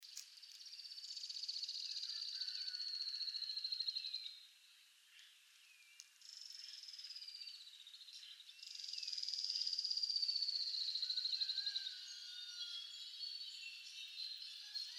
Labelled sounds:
White-striped Woodcreeper (Lepidocolaptes leucogaster)
- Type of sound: song
- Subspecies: umbrosus
- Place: Rancho Santa Barbara, Sonora, Mexico
- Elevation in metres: 1300
- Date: 2018-05-11 05:14